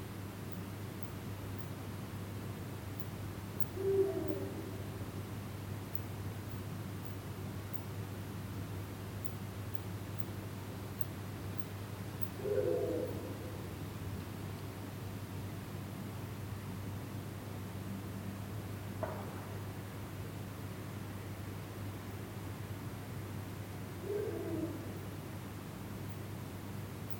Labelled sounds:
Eurasian Eagle-Owl (Bubo bubo)